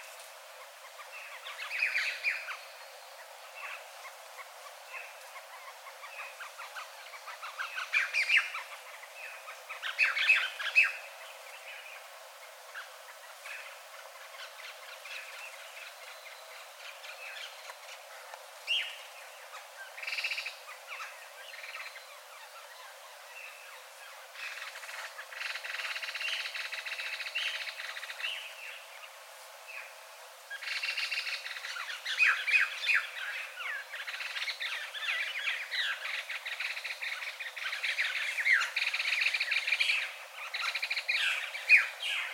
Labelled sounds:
Masked Laughingthrush (Pterorhinus perspicillatus)